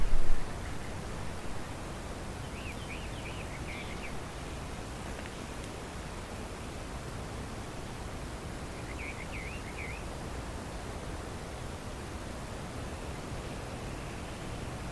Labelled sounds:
Western Orphean Warbler (Curruca hortensis)
- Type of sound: song
- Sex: male
- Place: Cuges-les-Pins, Bouches-du-Rhône, Provence-Alpes-Côte d'Azur, France
- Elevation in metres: 650
- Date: 2017-06-25 07:30